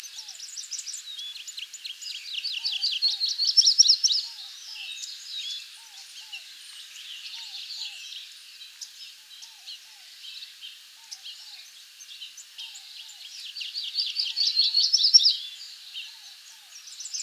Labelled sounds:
Audubon's Warbler (Setophaga auduboni)
- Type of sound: call, song
- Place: Mx, Distrito Federal, Lomas de Bezares, Calle Colina, Mexico
- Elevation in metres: 2400
- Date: 2019-04-14 08:30
- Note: wildtronic mono amplified Tascam DR05 male in full breeding plumage